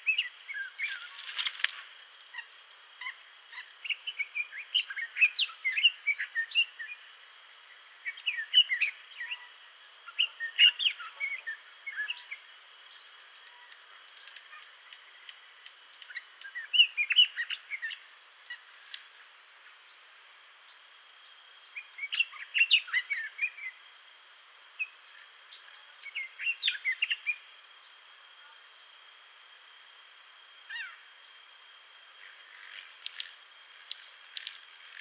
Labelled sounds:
Scott's Oriole (Icterus parisorum)
- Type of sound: subsong